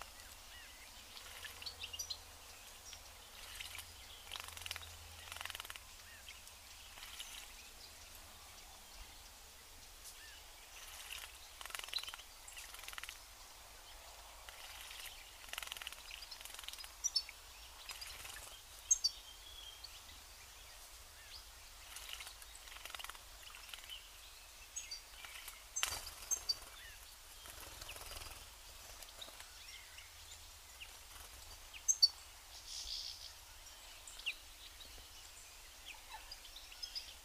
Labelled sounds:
European Goldfinch (Carduelis carduelis)